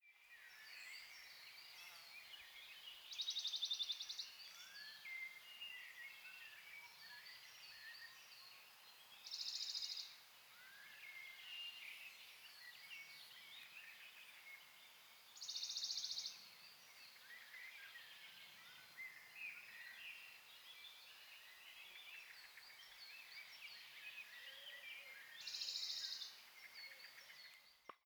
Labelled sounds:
Western Bonelli's Warbler (Phylloscopus bonelli)
- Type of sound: song
- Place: Wolschwiller, Haut-Rhin, Grand Est, France
- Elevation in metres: 700
- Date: 2020-05-21 11:00
- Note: Recorded with Olympus LS-P4 FIlters used : High-pass filter 1000 Hz -12dB, fade in, fade out